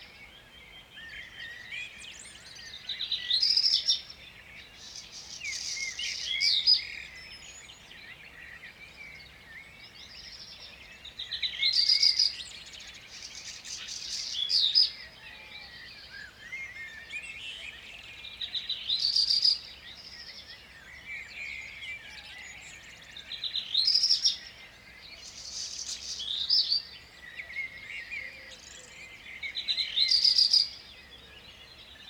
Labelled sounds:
Black Redstart (Phoenicurus ochruros)